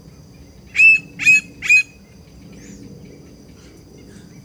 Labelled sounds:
Blond-crested Woodpecker (Celeus flavescens)
- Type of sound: song
- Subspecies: flavescens
- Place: Ilha do Pontal, Piratininga, Niterói, Brazil
- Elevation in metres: 0
- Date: 2022-02-17 06:40